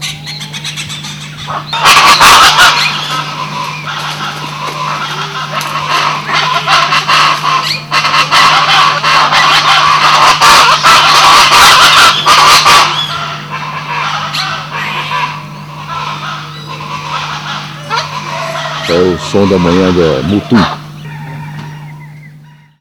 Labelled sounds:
Chaco Chachalaca (Ortalis canicollis)
- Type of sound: song